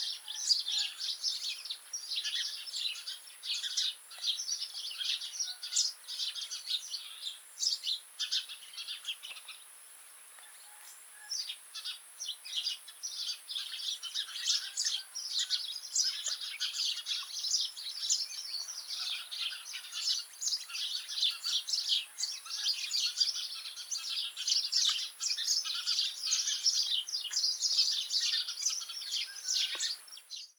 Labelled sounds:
House Sparrow (Passer domesticus)
- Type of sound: call